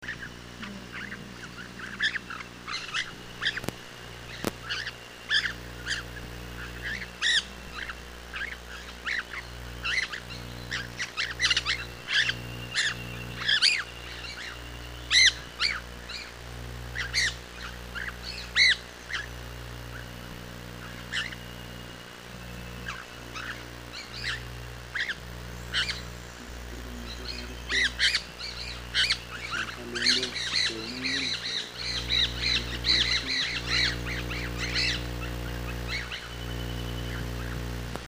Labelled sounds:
Santa Marta Parakeet (Pyrrhura viridicata)
- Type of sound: call
- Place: San Lorenzo, Sierra Nevada de Santa Marta, Colombia
- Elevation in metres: 2600
- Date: 2009-07-08